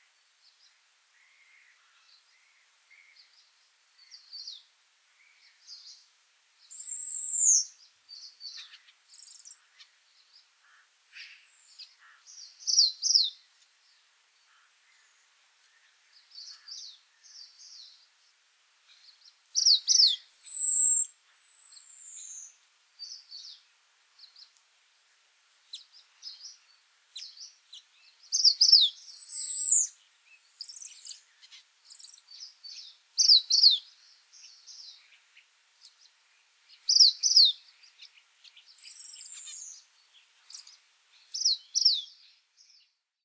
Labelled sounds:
Hume's Leaf Warbler (Phylloscopus humei)